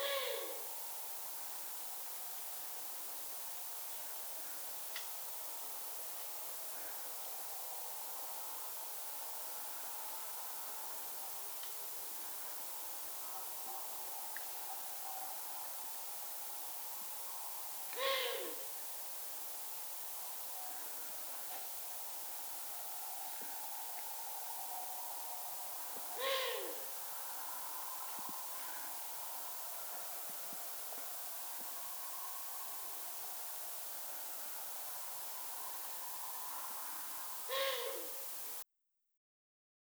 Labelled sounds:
Long-eared Owl (Asio otus)
- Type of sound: song